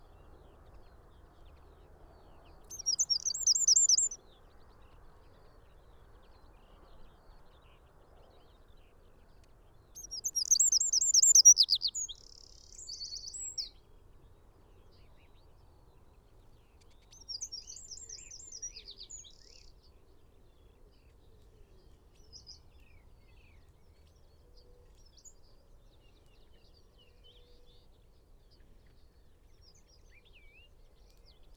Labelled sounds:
Eurasian Wren (Troglodytes troglodytes)
- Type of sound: song
- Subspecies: troglodytes
- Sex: male
- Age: adult
- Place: Ryedale District (near Helperthorpe), North Yorkshire, England, United Kingdom
- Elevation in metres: 80
- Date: 2023-04-05 08:32